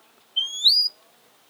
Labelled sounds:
Brown-headed Cowbird (Molothrus ater)
- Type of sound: call
- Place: Colorado (near Fairplay), Park County, Colorado, United States
- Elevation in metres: 2800
- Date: 2017-06-24 12:08
- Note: A male Brown-headed Cowbird vocalizing while perched in a Colorado blue spruce, Picea pungens. This is the same birds as in XC377126